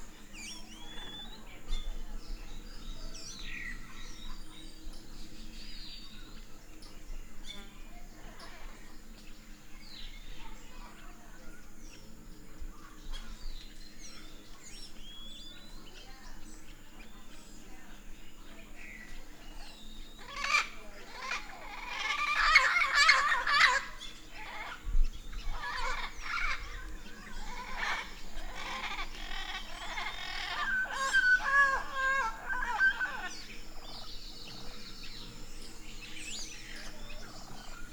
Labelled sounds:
Yellow-crowned Amazon (Amazona ochrocephala)
- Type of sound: song